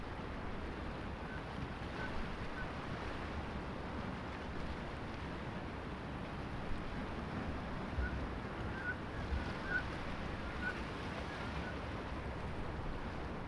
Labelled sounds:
Common Scoter (Melanitta nigra)
- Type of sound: call
- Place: Trédrez-Locquémeau, Côtes-d'Armor, Bretagne, France
- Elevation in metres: 10
- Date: 2018-12-28 10:00